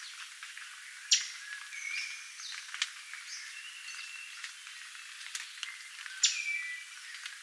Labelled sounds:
Evergreen Forest Warbler (Bradypterus lopezi)
- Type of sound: call
- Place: Dibililo camp, Mafwemiro forest, Mpwapwa, Dodoma Region, Tanzania
- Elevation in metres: 1972
- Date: 2019-06-03 06:40